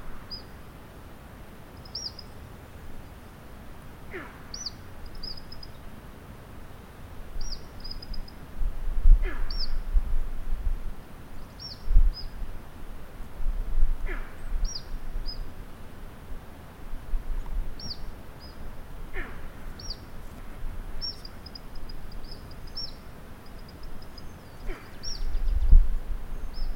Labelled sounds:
Scarlet-tufted Sunbird (Nectarinia johnstoni)
- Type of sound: call